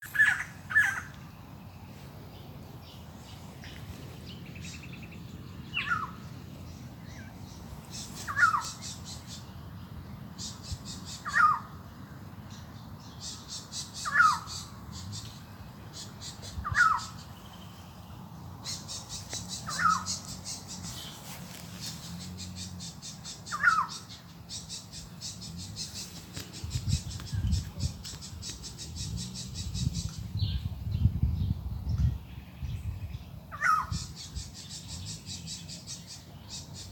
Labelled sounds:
Helmeted Friarbird (Philemon buceroides)
- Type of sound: song
- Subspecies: gordoni
- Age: adult
- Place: Nightcliff, Darwin Municipality, Northern Territory, Australia
- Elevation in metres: 10
- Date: 2022-04-23 18:36